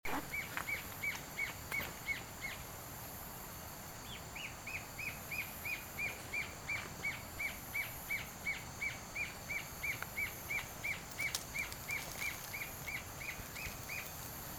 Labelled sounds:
White-flanked Antwren (Myrmotherula axillaris)
- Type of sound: call, song
- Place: Morelia, Caquetá, Colombia
- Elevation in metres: 650
- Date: 2021-07-24 14:30